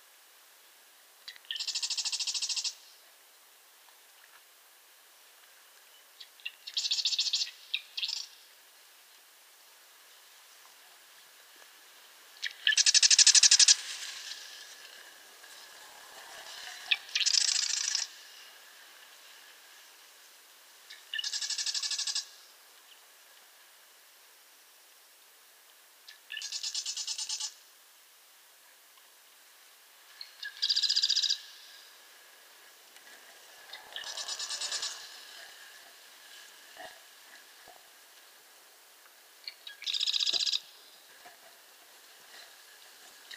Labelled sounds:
Marsh Wren (Cistothorus palustris)
- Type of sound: song